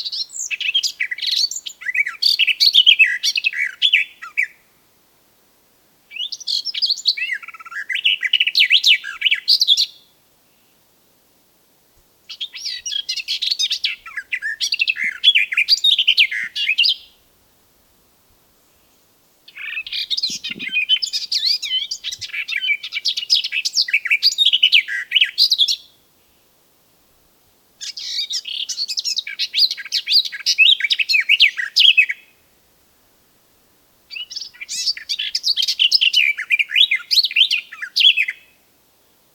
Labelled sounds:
Garden Warbler (Sylvia borin)
- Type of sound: song